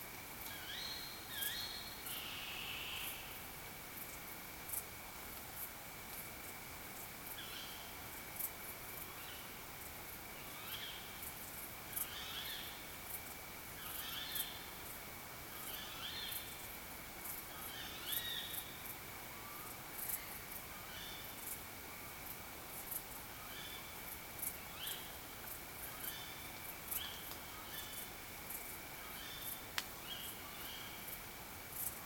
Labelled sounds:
Tawny Owl (Strix aluco)
- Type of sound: call
- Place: Sološnica, Malacky District, Bratislava Region, Slovakia
- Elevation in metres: 380
- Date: 2023-09-14 19:30
- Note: mono recording, oak-beech forest with groups of conifers (spruce)